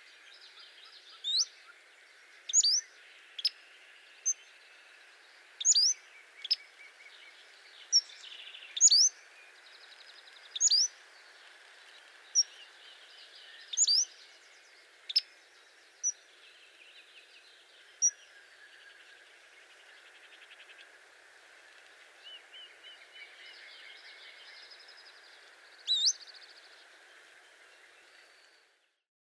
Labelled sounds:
Pacific-slope Flycatcher (Empidonax difficilis)